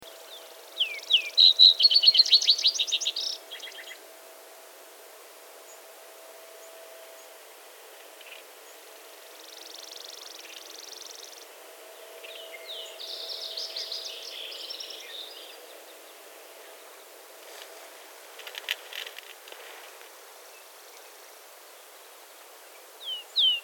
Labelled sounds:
Vesper Sparrow (Pooecetes gramineus)
- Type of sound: song
- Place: Hovenweep Canyon, Montezuma County, Colorado, United States
- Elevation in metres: 2000
- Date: 2007-04-14 08:10